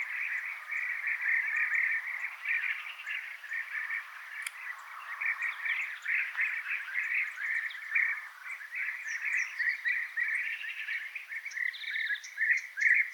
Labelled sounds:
European Bee-eater (Merops apiaster)
- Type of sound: flight call